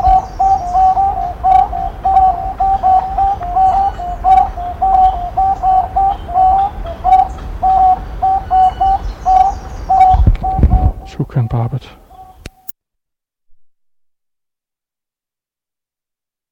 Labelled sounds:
Toucan Barbet (Semnornis ramphastinus)